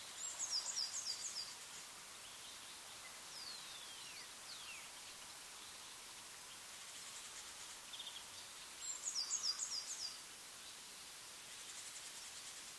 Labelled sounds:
Eurasian Blue Tit (Cyanistes caeruleus)
- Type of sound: song